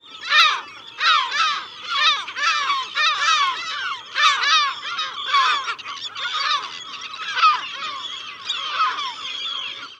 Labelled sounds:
Lesser Black-backed Gull (Larus fuscus)
- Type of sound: call
- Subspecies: fuscus
- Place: Obbolostenarna, Umeå Municipality, Sweden
- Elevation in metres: -10
- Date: 2019-07-11 21:30